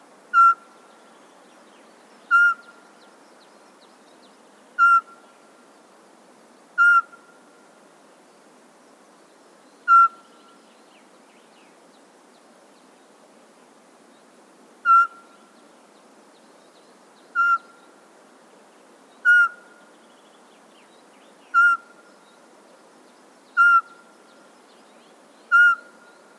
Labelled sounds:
Eurasian Pygmy Owl (Glaucidium passerinum)
- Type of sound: song